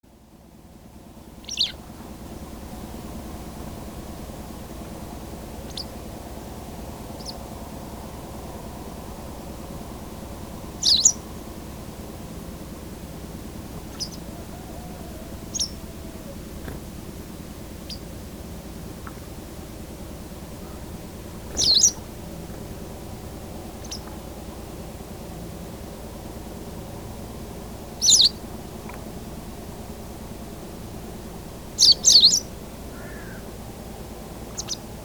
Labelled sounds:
White Wagtail (Motacilla alba)
- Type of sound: call, song
- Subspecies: alba
- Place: Zvenigovsky District, Respublika Mariy El, Russian Federation
- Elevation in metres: 50
- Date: 2019-09-11 06:00